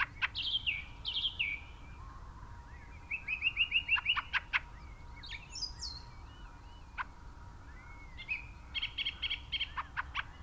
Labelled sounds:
Fieldfare (Turdus pilaris)